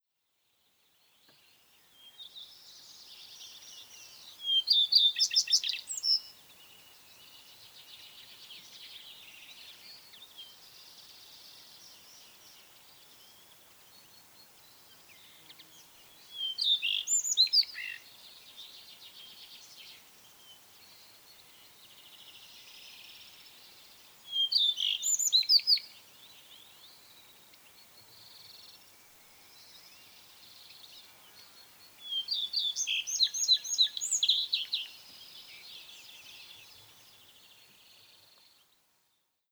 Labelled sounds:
Common Redstart (Phoenicurus phoenicurus)
- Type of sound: song
- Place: San Giacomo, TE, Italy
- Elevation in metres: 1100
- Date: 2018-04-27 17:00